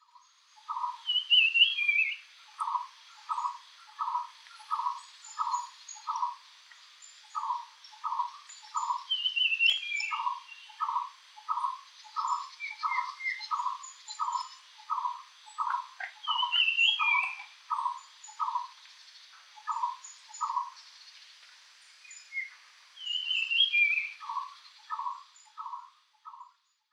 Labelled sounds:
Brown-cheeked Fulvetta (Alcippe poioicephala)
- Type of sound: song
- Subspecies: alearis
- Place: Tad Thong, Luang Prabang, Laos
- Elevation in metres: 440
- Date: 2021-04-07 08:30